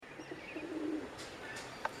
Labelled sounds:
Rock Dove (Columba livia)
- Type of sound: call, song
- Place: Durgapur, Bardhaman, West Bengal, India
- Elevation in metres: 80
- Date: 2014-03-25 15:30
- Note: Eqipment: Canon Powershot SX150IS